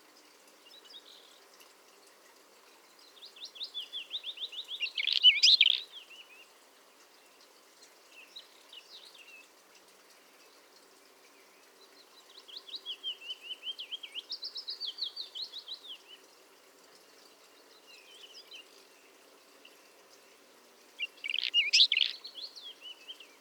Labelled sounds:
Whinchat (Saxicola rubetra)
- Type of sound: song